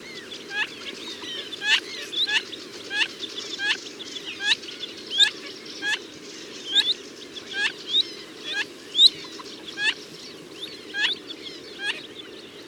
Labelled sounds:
Eurasian Teal (Anas crecca)
- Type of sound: alarm call
- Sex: female
- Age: adult
- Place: Zvejsola, Nagļu pagasts, Latvia
- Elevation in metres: 90
- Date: 2007-07-15 05:04
- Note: Female with ducklings. Short whistling calls (similar to P.c.abietinus calls) are likely from ducklings